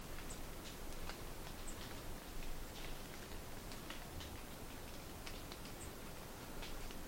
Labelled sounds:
Golden-crowned Tanager (Iridosornis rufivertex)
- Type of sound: call
- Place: PNN Chingaza, sector Palacio, Colombia
- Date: 2005-06-21 6:35
- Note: Reclamos